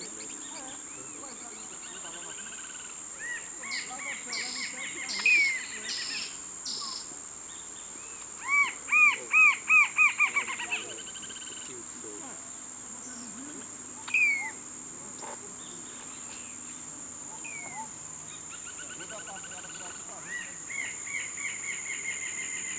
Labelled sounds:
Rufous-winged Antshrike (Thamnophilus torquatus)
- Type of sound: song